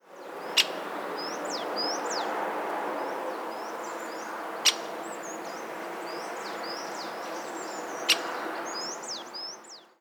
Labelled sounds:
Great Spotted Woodpecker (Dendrocopos major)
- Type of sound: call
- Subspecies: hispanus
- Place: Puerto de Navacerrada, Cercedilla, Comunidad de Madrid, Spain
- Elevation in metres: 1800
- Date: 2017-07-15 08:50